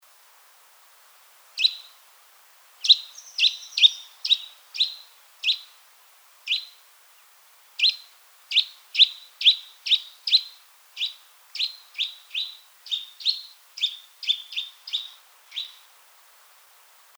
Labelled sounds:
Eurasian Nuthatch (Sitta europaea)
- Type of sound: call
- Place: Valongo, Avis, Portalegre, Portugal
- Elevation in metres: 190
- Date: 2021-11-24 11:30